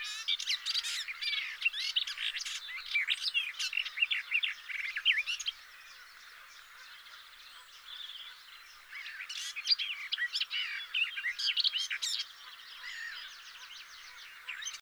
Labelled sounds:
Garden Warbler (Sylvia borin)
- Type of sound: song